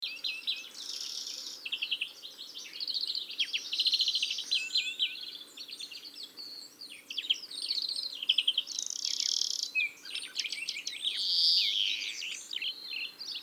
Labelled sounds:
European Greenfinch (Chloris chloris)
- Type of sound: song
- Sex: male
- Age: adult
- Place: Helgøya, Ringsaker, Hedmark, Norway
- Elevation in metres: 280
- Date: 2022-03-15 10:40